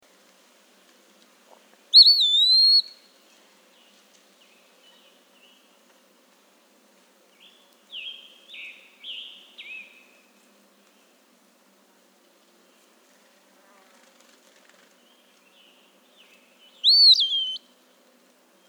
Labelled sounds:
Eastern Wood Pewee (Contopus virens)
- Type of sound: song
- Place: Lancy Brook Wetlands Brookline / Mason, Hillsborough County, New Hampshire, United States
- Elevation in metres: 110
- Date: 2019-06-03 09:00